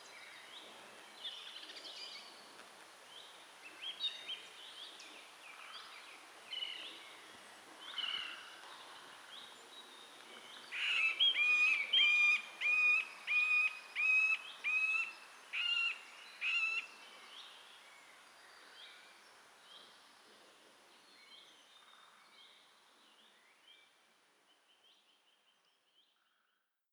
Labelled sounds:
Middle Spotted Woodpecker (Dendrocoptes medius)